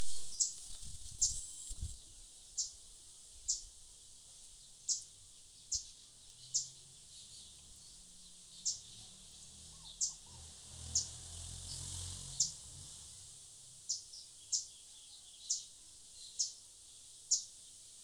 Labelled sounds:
American Yellow Warbler (Setophaga aestiva)
- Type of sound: call
- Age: adult
- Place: CIEZA UNEFM, Miranda, Falcón, Venezuela
- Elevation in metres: 20
- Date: 2023-11-09 09:30